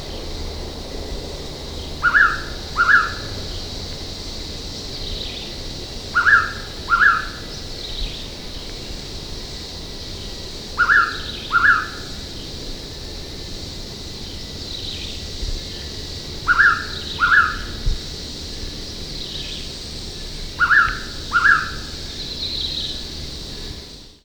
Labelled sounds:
Blue-winged Pitta (Pitta moluccensis)
- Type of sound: song